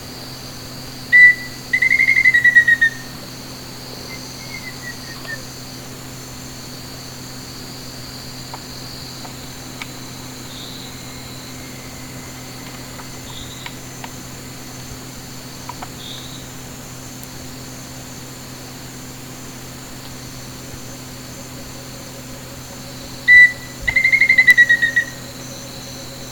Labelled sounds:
Black-faced Antthrush (Formicarius analis)
- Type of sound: song
- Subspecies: zamorae
- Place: La Selva Lodge, Sucumbios/Napo, Ecuador
- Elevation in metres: 230
- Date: 1991-02-12
- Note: Human whistles in background